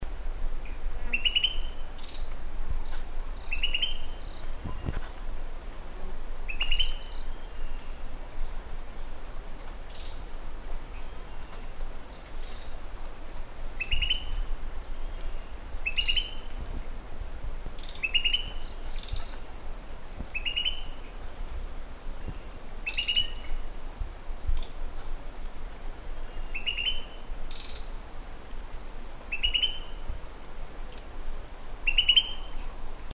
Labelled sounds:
Spectacled Bulbul (Ixodia erythropthalmos)
- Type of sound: song
- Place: Ulu Mudah, Kedah (nr Earth Lodge), Malaysia
- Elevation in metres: 125
- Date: 2011-11-13 12:20
- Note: nice adult with eye ring